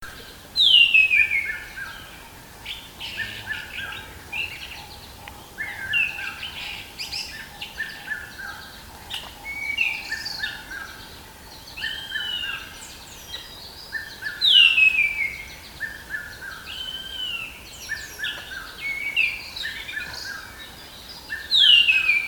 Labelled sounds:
Spotted Ground Thrush (Geokichla guttata)
- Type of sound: song
- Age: adult
- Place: Dlinza Forest, Eshowe, South Africa
- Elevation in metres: 500
- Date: 2019-11-12 10:30
- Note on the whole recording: A single bird calling in response to playback from a low perch